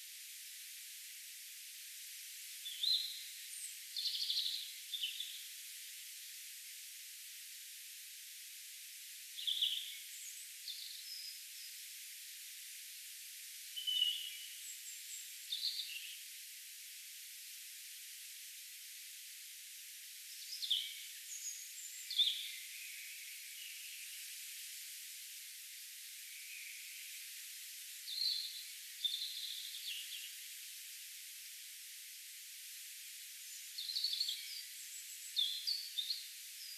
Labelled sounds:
European Robin (Erithacus rubecula)
- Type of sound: song